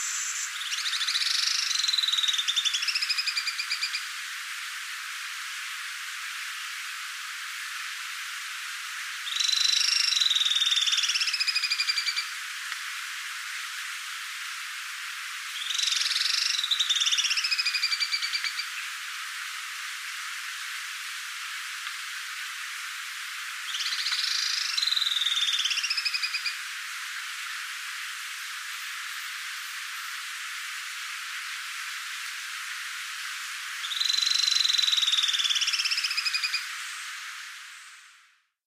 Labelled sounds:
Rufous-breasted Leaftosser (Sclerurus scansor)
- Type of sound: song
- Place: Reserva Ecológica de Guapi Açu (REGUA), RJ, Brazil
- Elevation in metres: 30
- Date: 2015-09-06 10:30